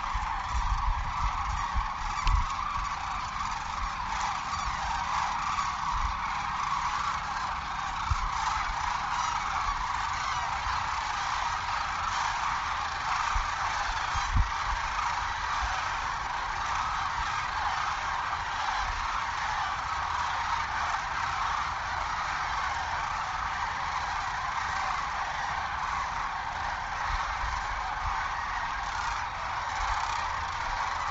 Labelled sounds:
Sandhill Crane (Antigone canadensis)
- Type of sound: call